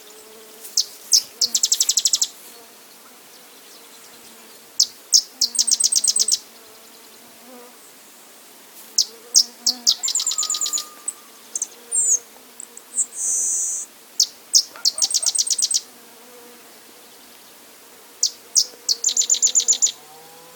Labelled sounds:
Grass Wren (Cistothorus platensis)
- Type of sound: song